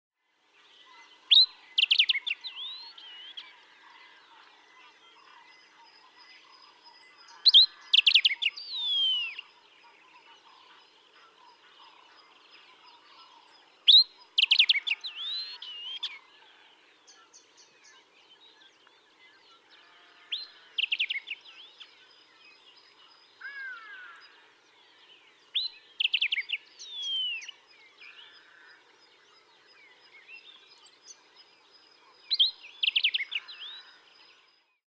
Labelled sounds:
Sombre Greenbul (Andropadus importunus)
- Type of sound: song
- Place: South of Swellendam, Western Cape, South Africa
- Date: 2017-09-27 08:00